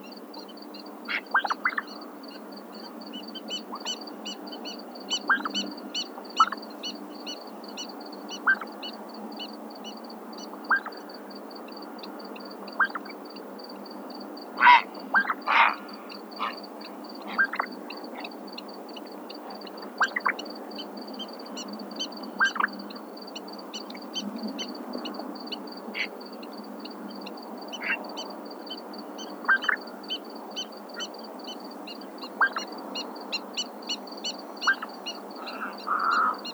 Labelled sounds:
Lichtenstein's Sandgrouse (Pterocles lichtensteinii)